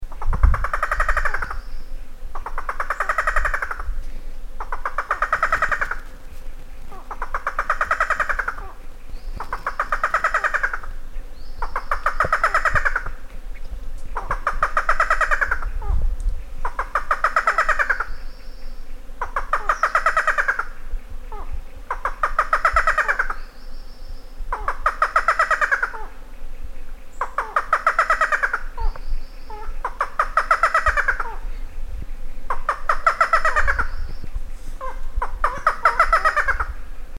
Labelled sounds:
Cryptic Forest Falcon (Micrastur mintoni)
- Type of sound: call, duet, song
- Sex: female, male
- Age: adult
- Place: Fazenda Fartura, Santana do Araguaia, Pará, Brazil
- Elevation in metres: 190
- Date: 2022-05-29 07:19